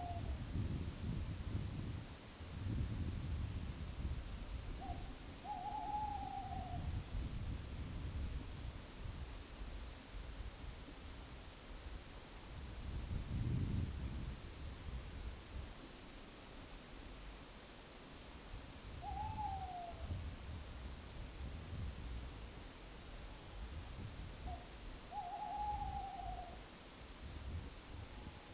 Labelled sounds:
Tawny Owl (Strix aluco)